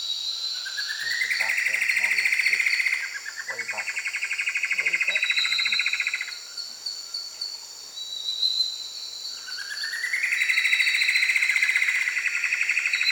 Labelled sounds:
Plumbeous Antbird (Myrmelastes hyperythrus)
- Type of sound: call